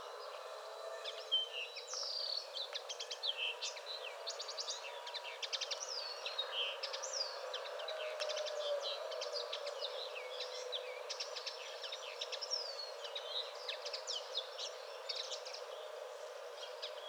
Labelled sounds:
Common Linnet (Linaria cannabina)
- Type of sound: song
- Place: Avignon, Vaucluse, Provence-Alpes-Côte d'Azur, France
- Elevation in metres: 30
- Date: 2020-04-07 13:30